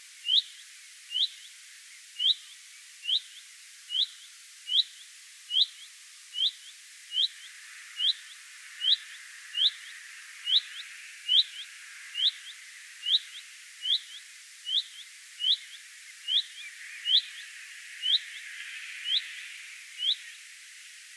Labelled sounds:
Common Chaffinch (Fringilla coelebs)
- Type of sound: call